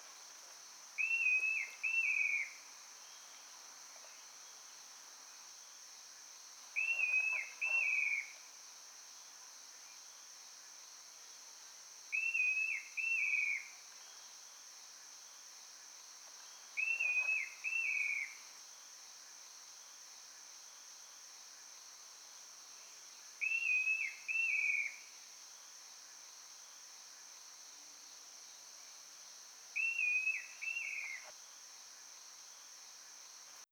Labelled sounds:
Montane Nightjar (Caprimulgus poliocephalus)
- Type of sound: song
- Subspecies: poliocephalus
- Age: adult
- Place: Near Kabete Springs, Lower Kabete, Nairobi County, Kenya
- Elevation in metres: 1800
- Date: 2020-03-23 19:04
- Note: Bird calling from lower branch of tree in wooded garden near remnant forest. Recording extracted from camera video. Amplified and high pass filters applied to reduce traffic noise using Audacity